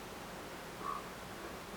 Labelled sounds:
Northern Raven (Corvus corax)
- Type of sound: nocturnal flight call
- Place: Amersfoort, Amersfoort, Utrecht, Netherlands
- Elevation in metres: 30
- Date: 2020-04-03 01:19
- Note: Common raven? Recording during nocmig in garden